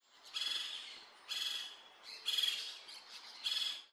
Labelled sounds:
Hoffmann's Woodpecker (Melanerpes hoffmannii)
- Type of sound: call
- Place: Santa Ana, Provincia de San José (United World College Costa Rica), Costa Rica
- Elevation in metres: 900
- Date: 2013-03-24 06:00
- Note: older recording and therefore I am unaware of the conditions or details - used primarily for identification of species found at that location